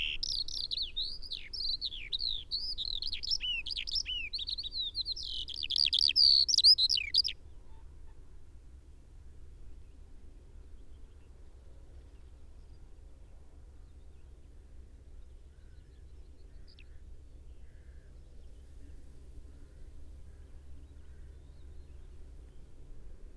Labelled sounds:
Eurasian Skylark (Alauda arvensis)
- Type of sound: song
- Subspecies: arvensis
- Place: Ryedale District, (near West Lutton), North Yorkshire, England, United Kingdom
- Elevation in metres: 120
- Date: 2019-07-02 07:24